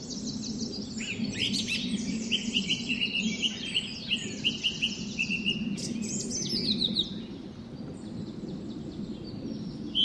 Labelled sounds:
Song Thrush (Turdus philomelos)
- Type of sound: song